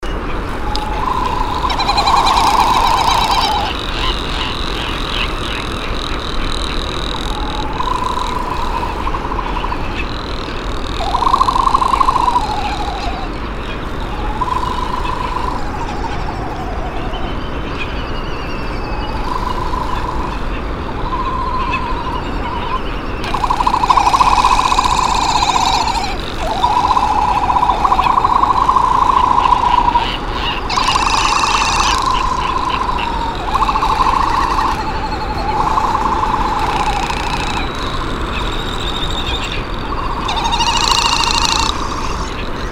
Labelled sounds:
Great Frigatebird (Fregata minor)
- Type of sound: call, song
- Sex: female, male
- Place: Sand Island Midway Atoll, United States
- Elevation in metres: 10
- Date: 2012-03-15 13:30
- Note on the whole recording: Recorded on one of the western trails ... a group of some twenty birds perched in iron wood trees ... very windy so pointed the parabolic upwards and hoped